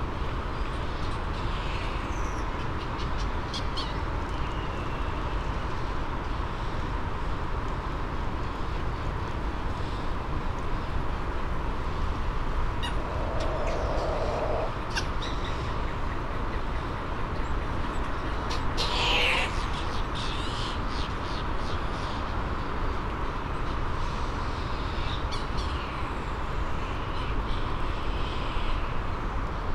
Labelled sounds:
Bonin Petrel (Pterodroma hypoleuca)